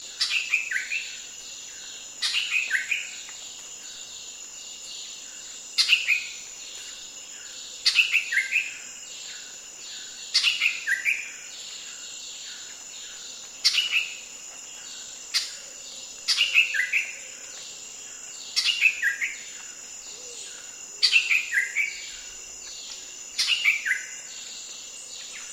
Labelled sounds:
Shining Drongo (Dicrurus atripennis)
- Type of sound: song
- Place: Parc National de la Forêt de Taï, Ivory Coast
- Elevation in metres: 130
- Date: 2017-01-16 09:30